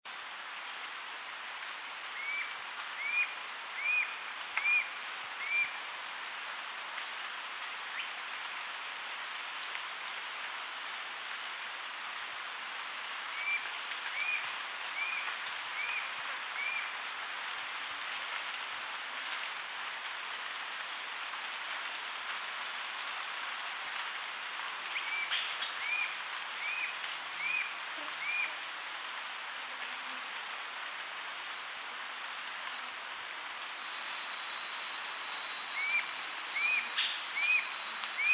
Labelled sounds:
Sclater's Antwren (Myrmotherula sclateri)
- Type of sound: song
- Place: Parque Estadual Chandless, Santa Rosa do Purus, Acre, Brazil
- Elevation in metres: 280
- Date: 2008-08-15 13:10
- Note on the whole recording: DCB 639-3, natural and after play-back